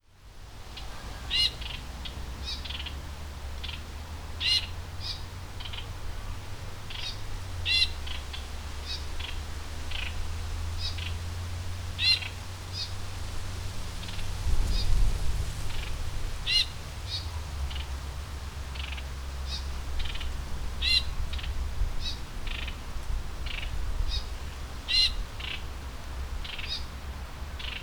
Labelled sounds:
Great Reed Warbler (Acrocephalus arundinaceus)
- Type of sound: alarm call, begging call, call
- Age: juvenile
- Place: Tychy, Tychy, śląskie, Poland
- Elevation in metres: 260
- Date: 2019-06-29 14:50
- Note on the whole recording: City park with ponds, ZOOM H1n